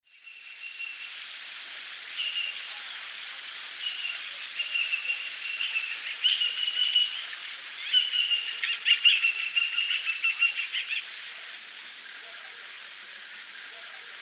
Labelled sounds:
Roadside Hawk (Rupornis magnirostris)
- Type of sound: song, flight call
- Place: Parque Petrópolis, Mairiporã, SP, Brazil
- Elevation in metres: 1100
- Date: 2009-08-16 12:00